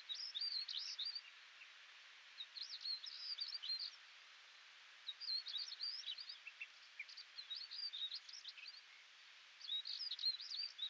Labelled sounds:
European Stonechat (Saxicola rubicola)
- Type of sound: song